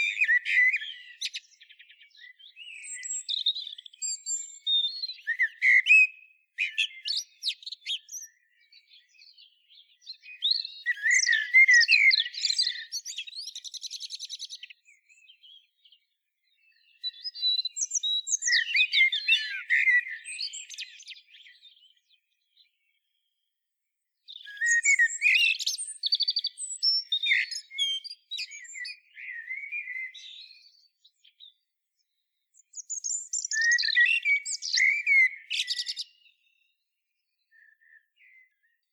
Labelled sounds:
Common Blackbird (Turdus merula)
- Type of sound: song